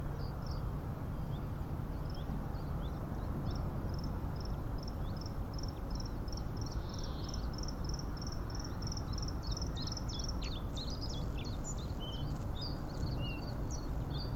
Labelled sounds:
Bluethroat (Luscinia svecica)
- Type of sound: song
- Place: Peine (near Ilsede), Niedersachsen, Germany
- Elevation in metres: 60
- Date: 2021-04-14 07:17
- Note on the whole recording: 1. Variation of song. Audio not modified